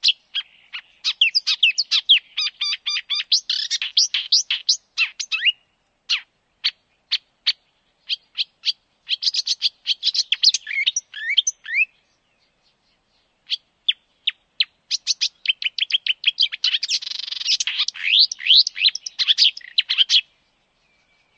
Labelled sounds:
Marsh Warbler (Acrocephalus palustris)